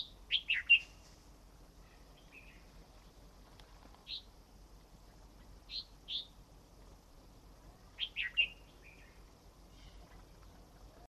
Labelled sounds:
Himalayan Bulbul (Pycnonotus leucogenys)
- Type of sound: call, song
- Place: Sattal Ashram, Nainital, Uttarakhand, India
- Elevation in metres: 1400
- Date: 2016-11-27 09:16